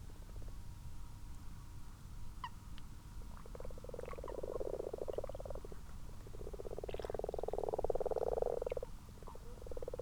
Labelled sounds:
Common Frog (Rana temporaria)
- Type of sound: advertisement call